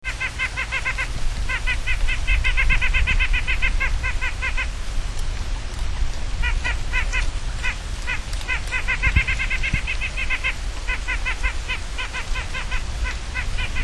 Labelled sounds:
White-breasted Nuthatch (Sitta carolinensis)
- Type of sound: alarm call
- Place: Washington Ranch, Eddy Co., New Mexico, United States
- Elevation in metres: 1100
- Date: 2012-12-13 11:30
- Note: eastern subspecies. Response to eastern mobbing playback